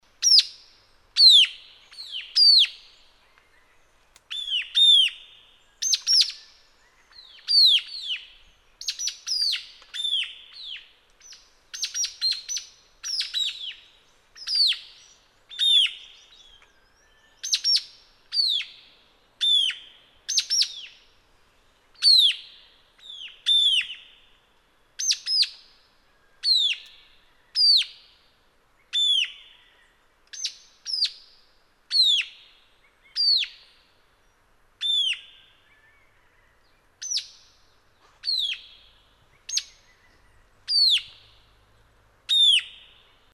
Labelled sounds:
White-capped Tanager (Sericossypha albocristata)
- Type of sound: alarm call
- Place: Guacamayos Ridge, Napo, Ecuador
- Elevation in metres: 2200
- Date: 2011-02-16 07:30